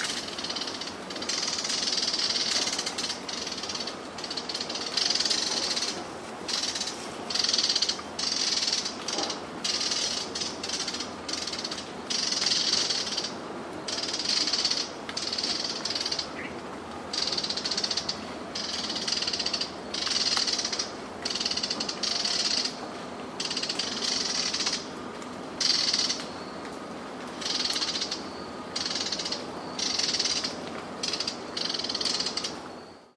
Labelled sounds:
Grey-breasted Wood Wren (Henicorhina leucophrys)
- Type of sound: alarm call